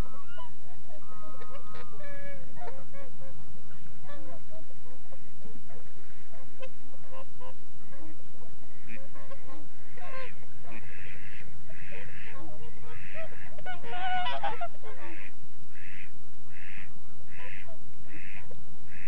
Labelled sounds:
Whooper Swan (Cygnus cygnus)
- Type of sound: nocturnal flight call